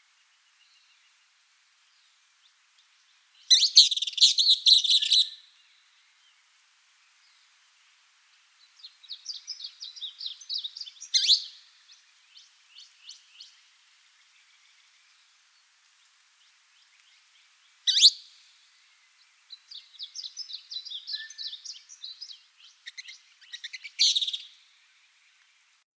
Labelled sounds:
Varied Bunting (Passerina versicolor)
- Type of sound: song